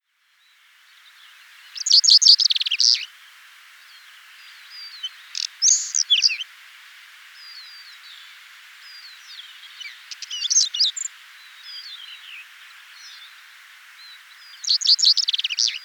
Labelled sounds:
Whinchat (Saxicola rubetra)
- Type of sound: song
- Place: Tromsdalen, Verdal, Nord-Trøndelag, Norway
- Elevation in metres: 260
- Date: 2015-05-19 22:00
- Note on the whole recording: Imitating Chaffinch